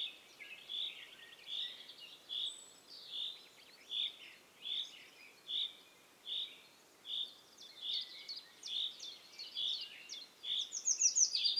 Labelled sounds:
Common Chaffinch (Fringilla coelebs)
- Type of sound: song